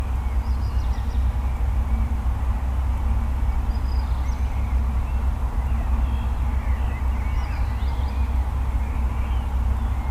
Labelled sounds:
Black Redstart (Phoenicurus ochruros)
- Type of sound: call
- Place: São Nicolau (near Lisboa), Lisbon, Lisboa, Portugal
- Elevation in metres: 10
- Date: 2022-04-24 05:48